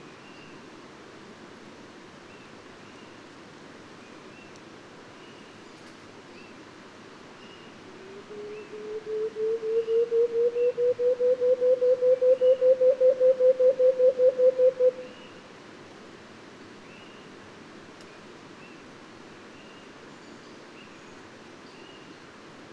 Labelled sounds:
Chestnut-throated Huet-huet (Pteroptochos castaneus)
- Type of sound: song